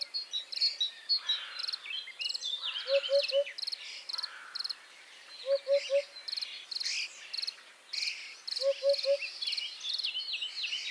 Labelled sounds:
Eurasian Hoopoe (Upupa epops)